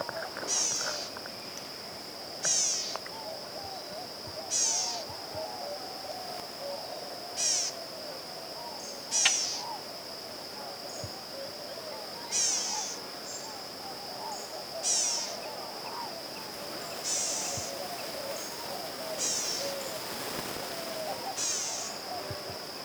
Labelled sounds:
White-lored Gnatcatcher (Polioptila albiloris)
- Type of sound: call
- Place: Chomes, Provincia de Puntarenas, Costa Rica
- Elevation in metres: 0
- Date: 2024-02-16 07:30